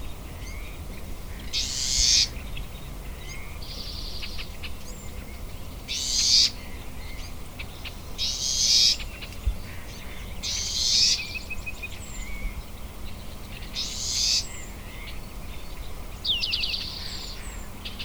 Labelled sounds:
Bewick's Wren (Thryomanes bewickii)